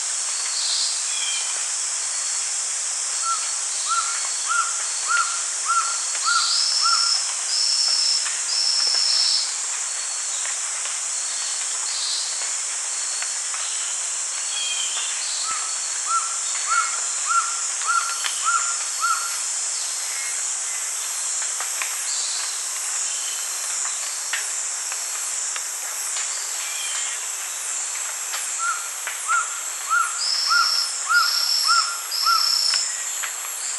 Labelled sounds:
Black-throated Trogon (Trogon rufus)
- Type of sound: song